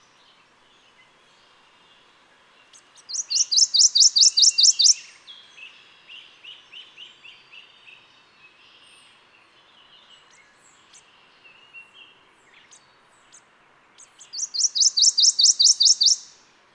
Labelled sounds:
Prothonotary Warbler (Protonotaria citrea)